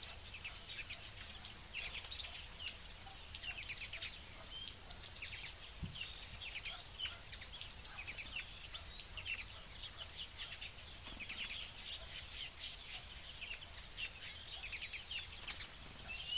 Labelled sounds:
Common Linnet (Linaria cannabina)